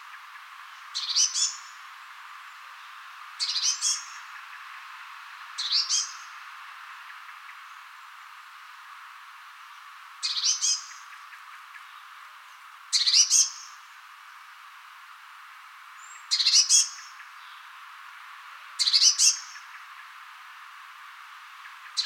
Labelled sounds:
Eurasian Blue Tit (Cyanistes caeruleus)
- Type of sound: call